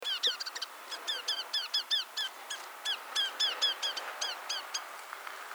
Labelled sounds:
Rufous-crowned Sparrow (Aimophila ruficeps)
- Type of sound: call
- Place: Oaxaca, Teotitlan de Valle, Mexico
- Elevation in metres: 1800
- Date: 2015-03-30 06:47